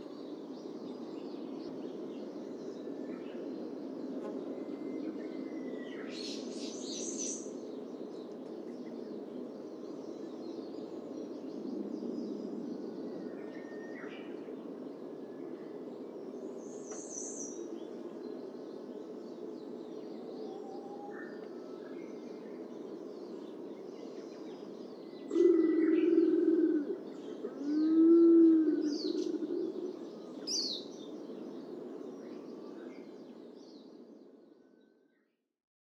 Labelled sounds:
Japanese Wood Pigeon (Columba janthina)
- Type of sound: song